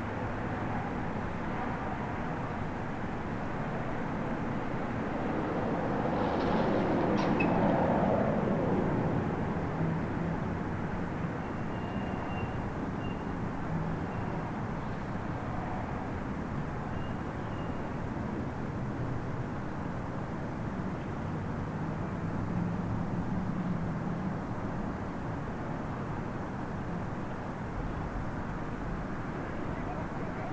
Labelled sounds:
Great Horned Owl (Bubo virginianus)
- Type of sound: song